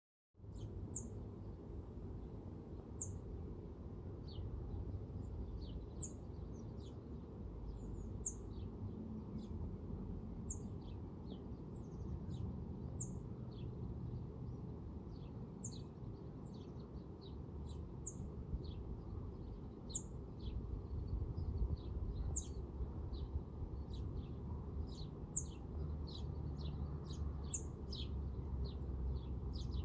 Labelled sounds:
Cirl Bunting (Emberiza cirlus)
- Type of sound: call
- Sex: male
- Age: adult
- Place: San Giovanni in Fiore, Provincia di Cosenza, Calabria, Italy
- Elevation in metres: 1000
- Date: 2020-05-09 14:00
- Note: data fit-